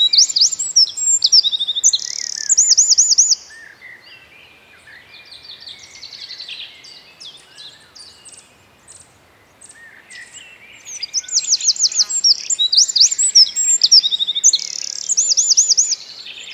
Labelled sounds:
Eurasian Wren (Troglodytes troglodytes)
- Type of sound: song